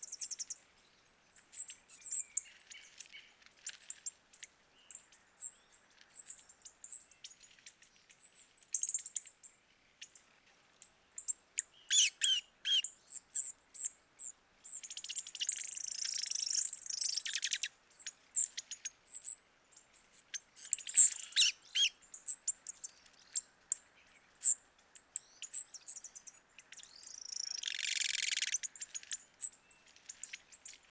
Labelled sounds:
Orange-browed Hemispingus (Kleinothraupis calophrys)
- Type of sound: call